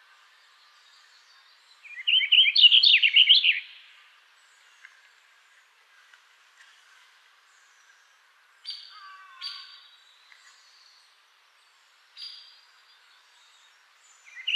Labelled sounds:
Purple Finch (Haemorhous purpureus)
- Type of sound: song